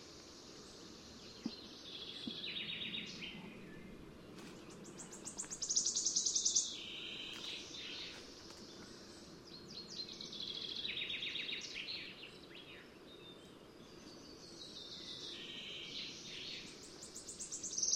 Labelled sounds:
Wood Warbler (Phylloscopus sibilatrix)
- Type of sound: song